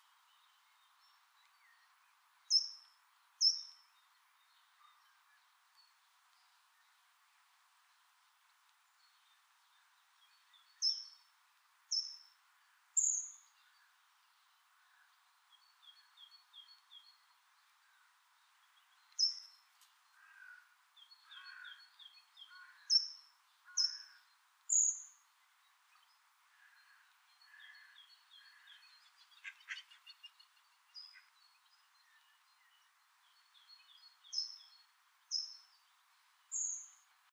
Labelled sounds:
Short-toed Treecreeper (Certhia brachydactyla)
- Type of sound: call
- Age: adult
- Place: Landkreis Dahme-Spreewald (near Königs Wusterhausen), Brandenburg, Germany
- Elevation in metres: 40
- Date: 2023-06-08 04:41